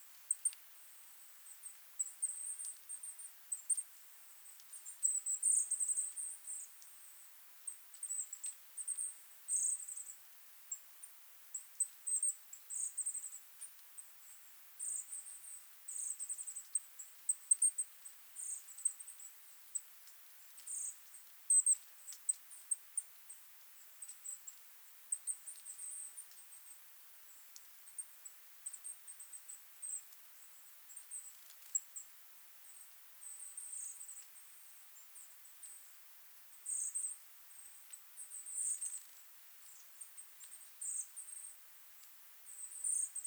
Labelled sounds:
Golden-crowned Kinglet (Regulus satrapa)
- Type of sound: call